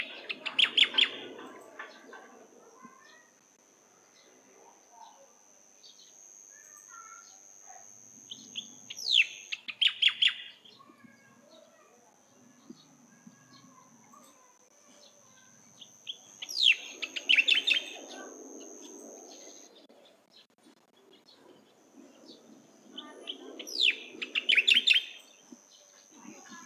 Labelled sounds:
Striated Grassbird (Megalurus palustris)
- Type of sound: song
- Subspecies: palustris
- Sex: male
- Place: Kecamatan Bumiaji, Kota Batu, Jawa Timur, Indonesia
- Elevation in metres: 900
- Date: 2020-04-10 08:30
- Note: amplified, noise reduction. Bird has been singing for +10 days